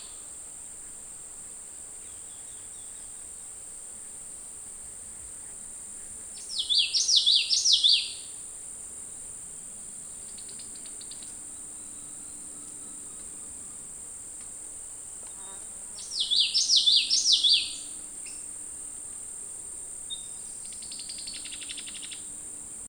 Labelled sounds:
Abert's Towhee (Melozone aberti)
- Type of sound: song